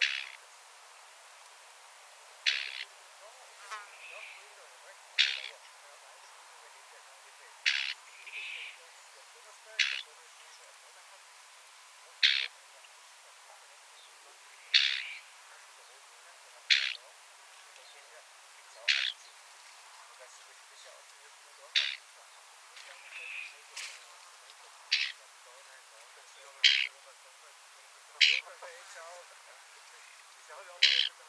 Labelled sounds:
Eurasian Reed Warbler (Acrocephalus scirpaceus)
- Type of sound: call